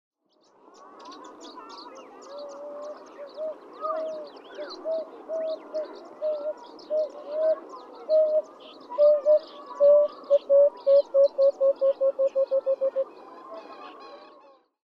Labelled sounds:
Emerald-spotted Wood Dove (Turtur chalcospilos)